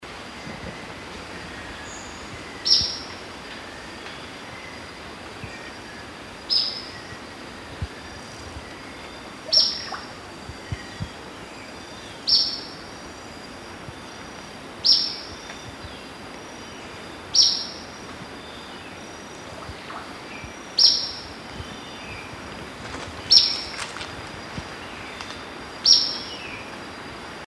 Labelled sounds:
Ornate Flycatcher (Myiotriccus ornatus)
- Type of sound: call
- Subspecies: phoenicurus
- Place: Napo: Napo Galeras, Ecuador
- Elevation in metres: 1175
- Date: 2005-03-31 09:00